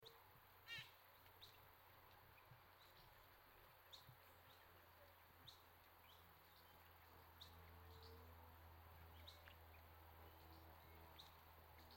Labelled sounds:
Black-vented Oriole (Icterus wagleri)
- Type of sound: call
- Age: adult
- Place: San Agustín Tetlama, Temixco Municipality, Morelos, Mexico
- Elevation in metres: 1300
- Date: 2021-12-15 08:30